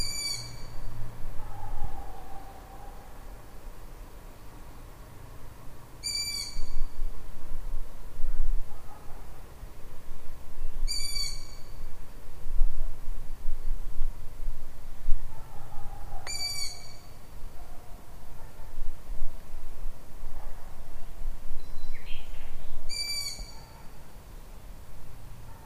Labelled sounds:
Long-eared Owl (Asio otus)
- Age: juvenile
- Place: Gmina Wielgomłyny (near Wielgomłyny), Powiat radomszczański, województwo łódzkie, Poland
- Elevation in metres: 200
- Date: 2019-06-15 23:30